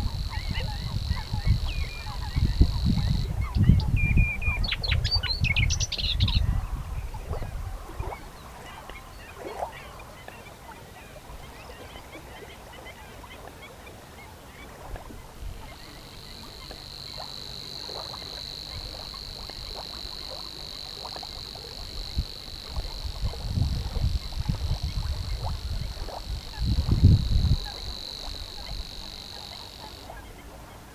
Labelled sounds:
Moustached Warbler (Acrocephalus melanopogon)
- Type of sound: song